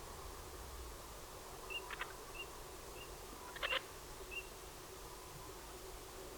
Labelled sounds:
Eurasian Teal (Anas crecca)
- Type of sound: nocturnal flight call
- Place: Tjele, Viborg Municipality, Central Denmark Region, Denmark
- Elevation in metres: 10
- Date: 2024-02-26 18:30